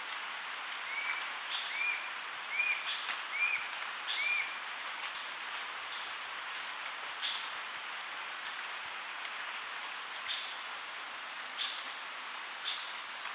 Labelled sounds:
Sclater's Antwren (Myrmotherula sclateri)
- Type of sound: song